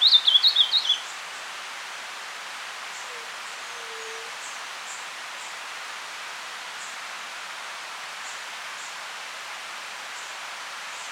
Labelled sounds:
Ultramarine Grosbeak (Cyanoloxia brissonii)
- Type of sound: song